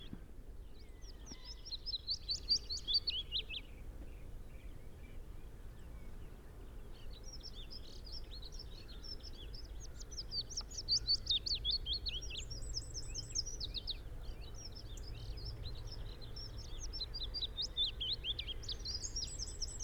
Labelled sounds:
Willow Warbler (Phylloscopus trochilus)
- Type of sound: song
- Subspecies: trochilus
- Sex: male
- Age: adult
- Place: Ryedale District (near Helperthorpe), North Yorkshire, England, United Kingdom
- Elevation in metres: 80
- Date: 2020-04-16 08:09